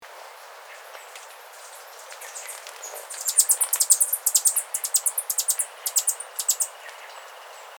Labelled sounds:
Collared Inca (Coeligena torquata)
- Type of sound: song
- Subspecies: torquata
- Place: Reserva Tapichalaca, Valladolid, Zamora-Chinchipe, Ecuador
- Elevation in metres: 2400
- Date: 2007-12-27 11:45